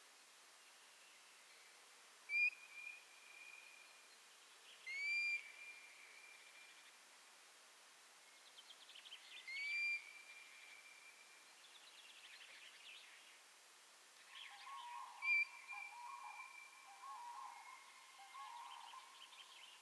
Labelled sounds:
European Golden Plover (Pluvialis apricaria)